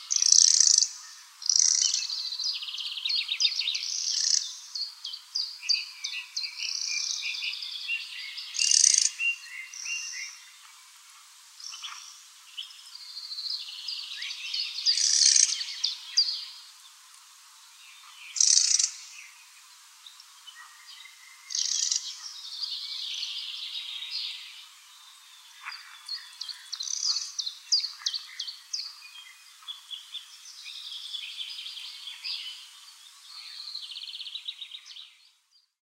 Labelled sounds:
Mistle Thrush (Turdus viscivorus)
- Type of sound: call